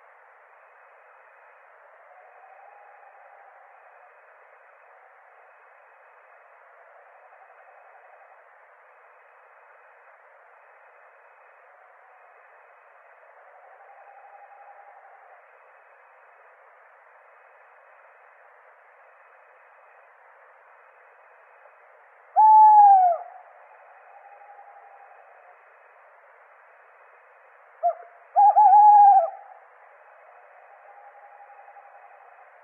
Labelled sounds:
Tawny Owl (Strix aluco)
- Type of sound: call